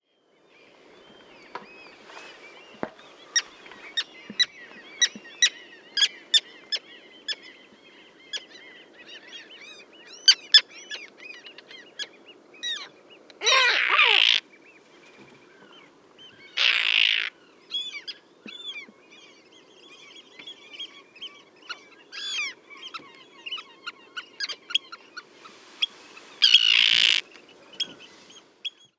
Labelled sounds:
Common Tern (Sterna hirundo)
- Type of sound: alarm call, call, flight call
- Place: Skjelsviksjøen, Bindal Municipality, Nordland, Norway
- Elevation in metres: 0
- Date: 2021-06-03 19:05